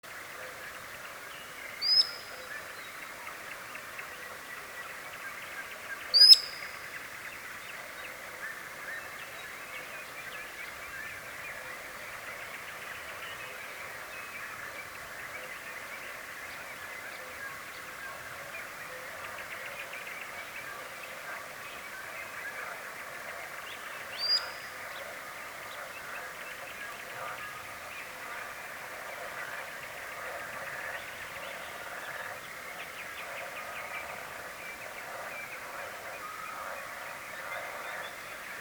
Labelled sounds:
Common Sandpiper (Actitis hypoleucos)
- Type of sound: call
- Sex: male
- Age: adult
- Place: Malyi Ermuchash, Kilemarskiy Rayon, Mari El Republic, Russian Federation
- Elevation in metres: 90
- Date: 2023-05-21 03:30